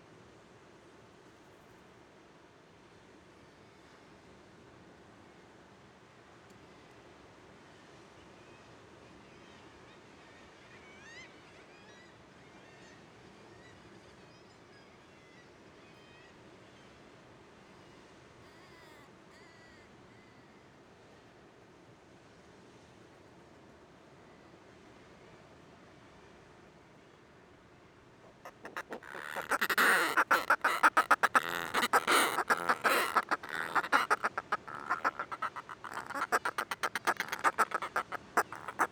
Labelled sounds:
Northern Fulmar (Fulmarus glacialis)
- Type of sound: call